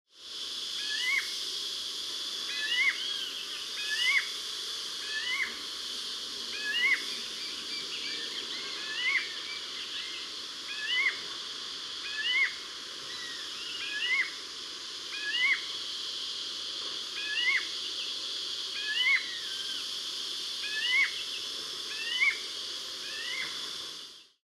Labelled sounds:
Spectacled Thrush (Turdus nudigenis)
- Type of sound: call
- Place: Peperpot, Commewijne, Suriname
- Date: 2007-03-14